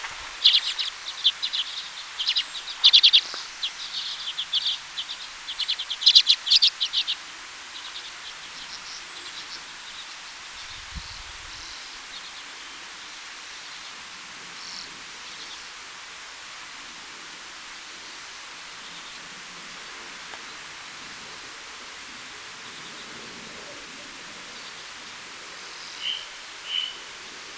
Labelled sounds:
Lesser Redpoll (Acanthis cabaret)